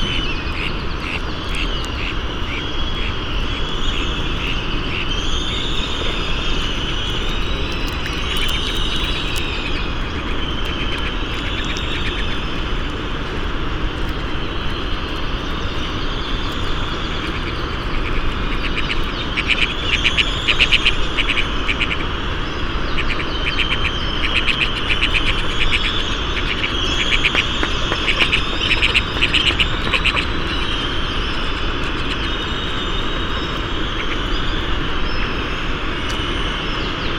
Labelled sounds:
Laysan Duck (Anas laysanensis)
- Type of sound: call